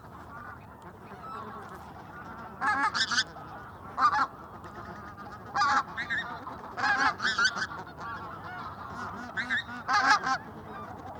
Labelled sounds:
Pink-footed Goose (Anser brachyrhynchus)
- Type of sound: call